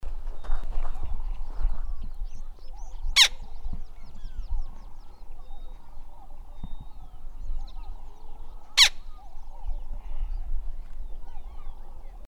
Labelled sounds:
Stresemann's Bushcrow (Zavattariornis stresemanni)
- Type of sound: alarm call
- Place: near Yabello, Ethiopia
- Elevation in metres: 1500
- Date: 2012-11-18 15:40